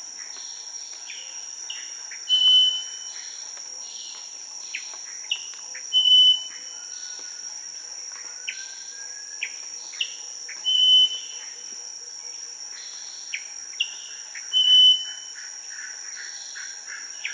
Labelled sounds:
Blackcap Illadopsis (Illadopsis cleaveri)
- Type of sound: song